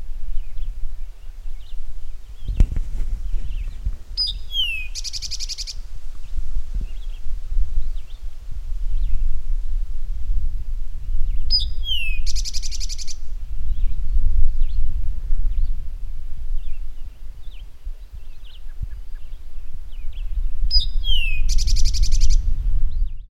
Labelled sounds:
Eastern Towhee (Pipilo erythrophthalmus)
- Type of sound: Song